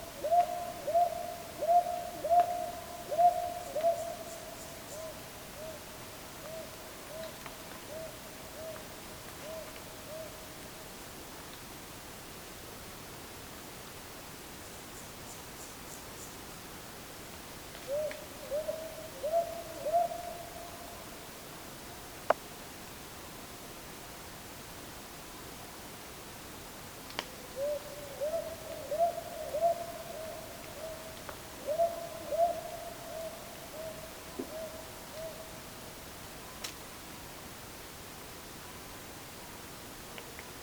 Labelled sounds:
Northern Boobook (Ninox japonica)
- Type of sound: song